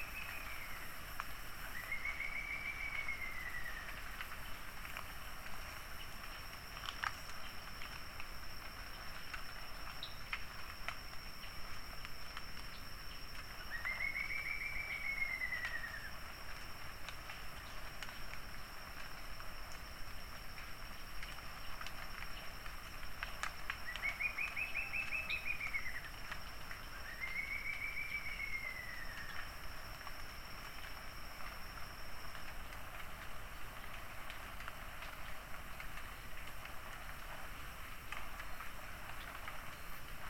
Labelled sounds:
Spot-breasted Antvireo (Dysithamnus stictothorax)
- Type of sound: song